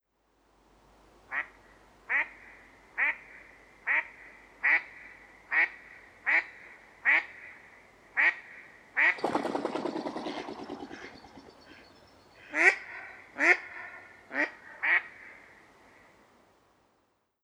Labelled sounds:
Mallard (Anas platyrhynchos)
- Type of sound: call
- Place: Sönnerstgrundet, Umeå, Västerbottens län, Sweden
- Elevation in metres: 0
- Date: 2021-08-29 00:00